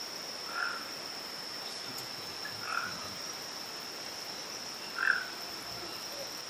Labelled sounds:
Toco Toucan (Ramphastos toco)
- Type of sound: song
- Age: adult
- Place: Taquaral de Goiás, Taquaral de Goiás, Goiás, Brazil
- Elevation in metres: 750
- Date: 2022-05-26 18:15